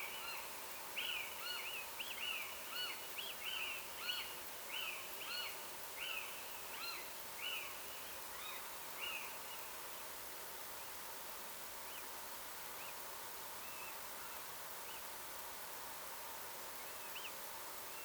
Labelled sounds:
Little Owl (Athene noctua)